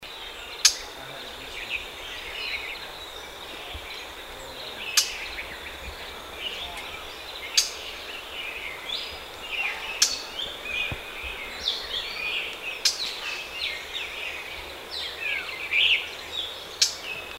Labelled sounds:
Clamorous Reed Warbler (Acrocephalus stentoreus)
- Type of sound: call
- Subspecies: amyae
- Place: Nameri National Park, Assam, India
- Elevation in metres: 190
- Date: 2012-11-27 07:30
- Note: Single bird seen in underbrush and low trees near the river, same bird at XC116471